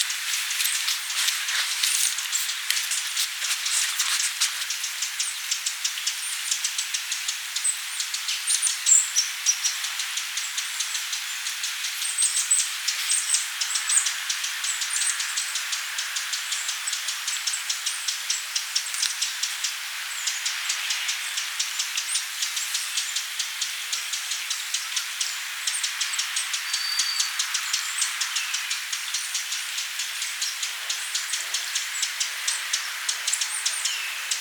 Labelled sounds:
Winter Wren (Troglodytes hiemalis)
- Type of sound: call
- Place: Teaneck Creek Conservancy, Bergen County, New Jersey, United States
- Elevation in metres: 0
- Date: 2016-11-26 12:30